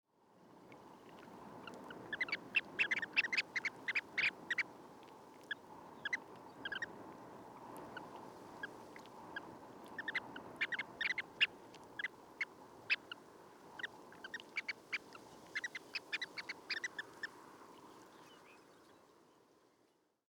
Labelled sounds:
Red Phalarope (Phalaropus fulicarius)
- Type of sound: song
- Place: Barrow, North Slope Borough, Alaska, United States
- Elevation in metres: 0
- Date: 2017-06-11 16:06
- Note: One paire